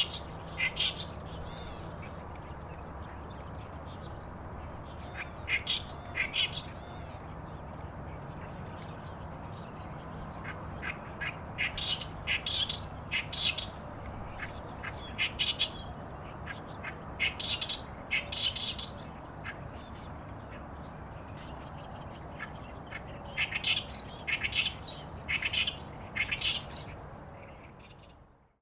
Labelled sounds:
Clamorous Reed Warbler (Acrocephalus stentoreus)
- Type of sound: song